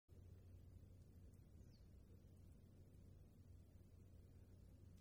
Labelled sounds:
Common Reed Bunting (Emberiza schoeniclus)
- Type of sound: call
- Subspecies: schoeniclus
- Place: Massarosa (near Massaciuccoli), Provincia di Lucca, Toscana, Italy
- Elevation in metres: 0
- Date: 2016-12-31 16:00